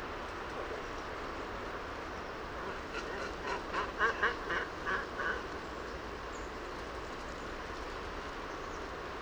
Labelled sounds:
Great Cormorant (Phalacrocorax carbo)
- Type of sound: call, Traffic
- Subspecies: carbo
- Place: Iarnrod Eireann (near Dublin), Dublin City, County Dublin, Ireland
- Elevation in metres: 10
- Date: 2023-01-18 09:00